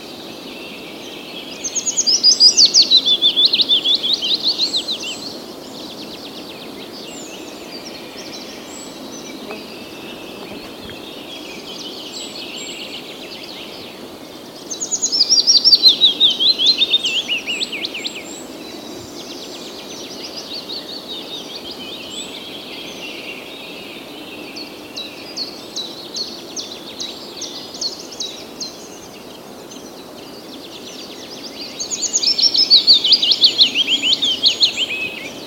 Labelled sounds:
Willow Warbler (Phylloscopus trochilus)
- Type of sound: song